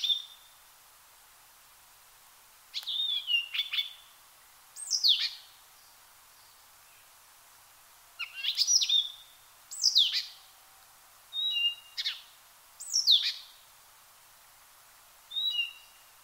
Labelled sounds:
Blyth's Reed Warbler (Acrocephalus dumetorum)